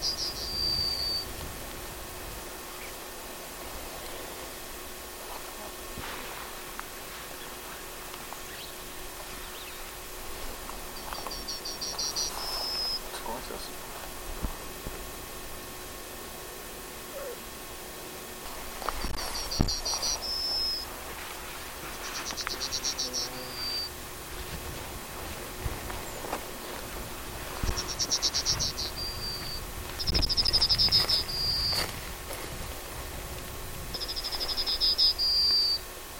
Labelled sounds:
Pine Bunting (Emberiza leucocephalos)
- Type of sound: song
- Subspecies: fronto
- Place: Haixi, Qinghai, China
- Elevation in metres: 3300
- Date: 2014-07-03 08:00